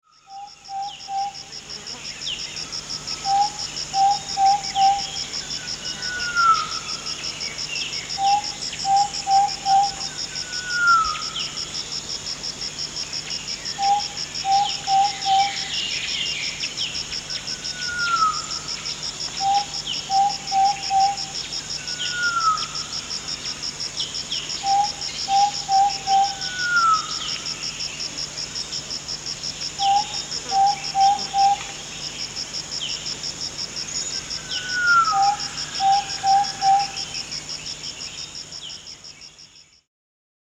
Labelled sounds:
Fluffy-backed Tit-Babbler (Macronus ptilosus)
- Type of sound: song
- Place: Malua Forest Reserve, Sabah, Borneo, Malaysia
- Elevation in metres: 240